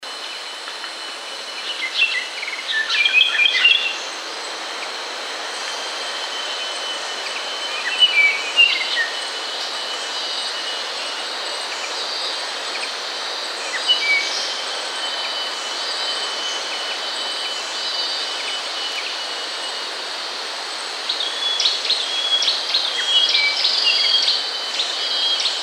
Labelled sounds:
Spotted Fantail (Rhipidura perlata)
- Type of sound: call, song
- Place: Kubah National Park, nr Park HQ, Sarawak, Malaysia
- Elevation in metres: 180
- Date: 2014-02-18 16:55
- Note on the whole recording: at least three birds present in a mixed bird flock